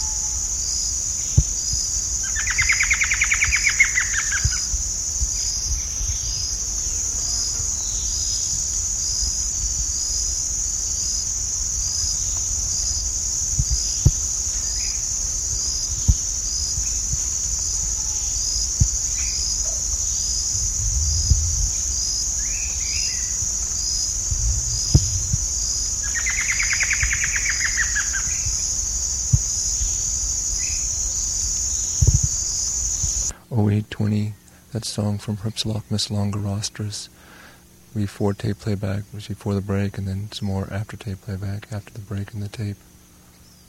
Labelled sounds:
Large-billed Antwren (Herpsilochmus longirostris)
- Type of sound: song